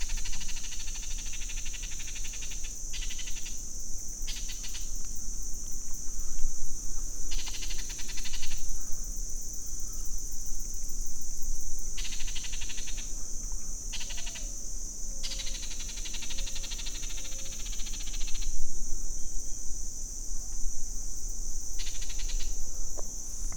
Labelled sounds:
Baltimore Oriole (Icterus galbula)
- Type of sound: alarm call
- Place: 4 (near Mansfield), Red River Parish, Louisiana, United States
- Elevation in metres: 40
- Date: 2013-08-24 06:56